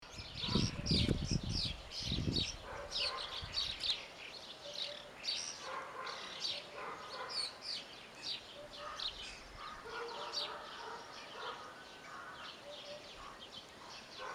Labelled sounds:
House Sparrow (Passer domesticus)
- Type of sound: song
- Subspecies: domesticus
- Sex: male
- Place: Toky, Pidvolochys'kyi district, Ternopil's'ka oblast, Ukraine
- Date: 2020-05-16 06:19